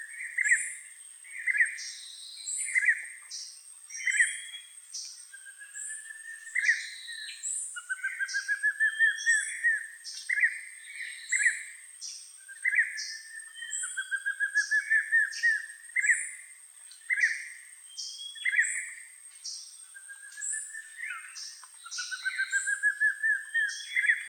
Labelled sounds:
Greyish Mourner (Rhytipterna simplex)
- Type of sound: veper song